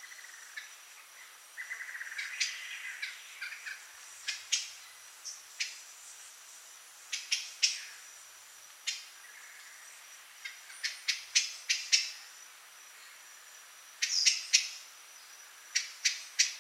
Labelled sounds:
Red-crowned Ant Tanager (Habia rubica)